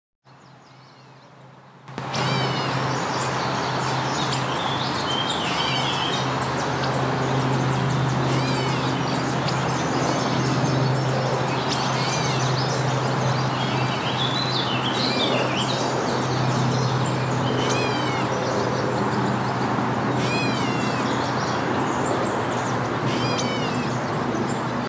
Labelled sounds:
Willow Flycatcher (Empidonax traillii)
- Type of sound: call
- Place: Cleveland, Cuyahoga County, Ohio, United States
- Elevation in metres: 180
- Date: 2015-07-15 11:00
- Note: Bird seen in Cottonwood. Flew down into brushy vegetation and began vocalize using the "whit" call